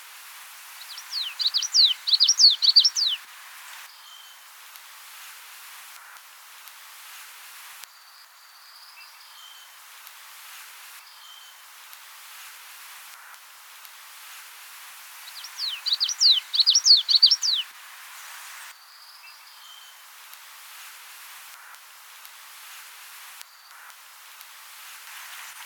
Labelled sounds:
Common Yellowthroat (Geothlypis trichas)
- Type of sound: song